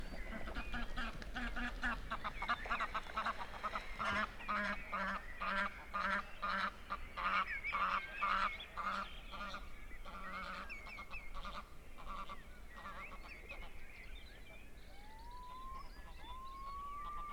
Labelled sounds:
Greylag Goose (Anser anser)
- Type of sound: call
- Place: Dervaig, Argyll and Bute, United Kingdom
- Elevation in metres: 0
- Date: 2015-04-17 05:15
- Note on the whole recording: Greylag calls ... not filtered ... parabolic